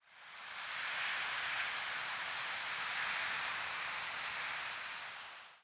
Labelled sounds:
Horned Lark (Eremophila alpestris)
- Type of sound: alarm call, flight call
- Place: Arrondissement de Dax (near Tarnos), Landes, Nouvelle-Aquitaine, France
- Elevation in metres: 10
- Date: 2023-03-18 12:05